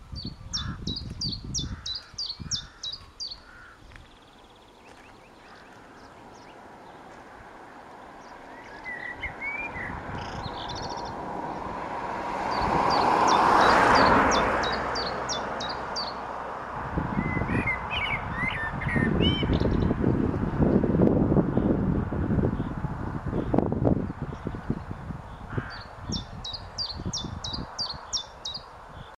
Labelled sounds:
Common Blackbird (Turdus merula)
- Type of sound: song